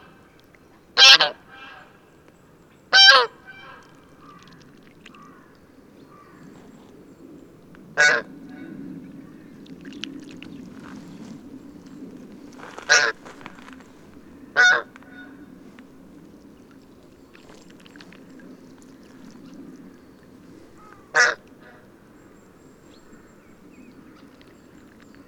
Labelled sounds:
Greylag Goose (Anser anser)
- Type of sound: call